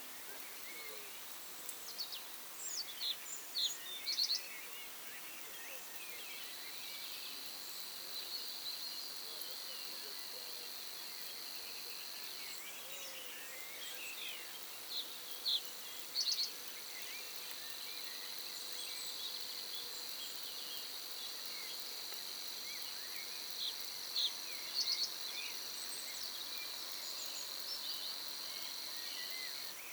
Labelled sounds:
Savi's Warbler (Locustella luscinioides)